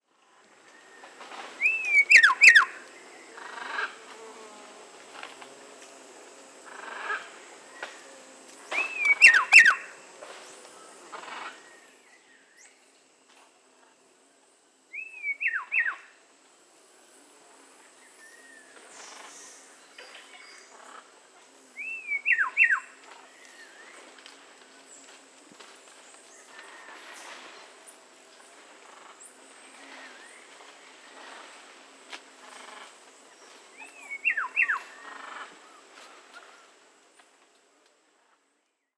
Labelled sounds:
Moustached Wren (Pheugopedius genibarbis)
- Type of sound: song
- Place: Madre de Dios, CICRA-Los Amigos Research Station, Peru
- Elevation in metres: 280
- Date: 2010-08-20
- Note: second growth at edge of lowland tropical forest; song being exchanged back an forth with another individual across a forest opening; Field Number: JRS 049